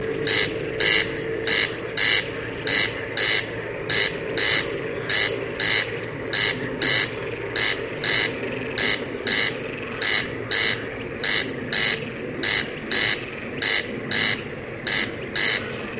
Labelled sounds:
Corn Crake (Crex crex)
- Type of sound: call
- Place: Bemmel, Lingewaard, Gelderland, Netherlands
- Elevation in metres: 10
- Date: 2018-06-01 00:05